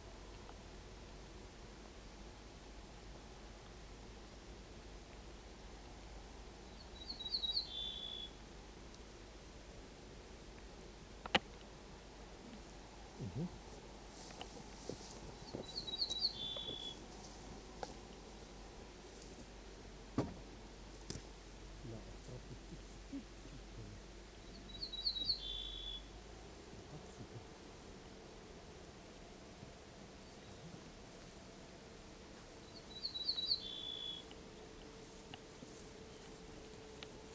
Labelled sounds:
Ortolan Bunting (Emberiza hortulana)
- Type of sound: song